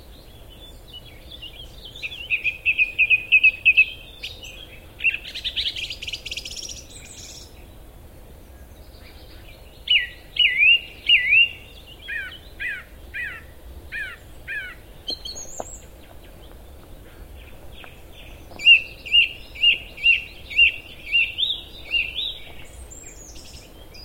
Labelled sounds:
Song Thrush (Turdus philomelos)
- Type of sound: song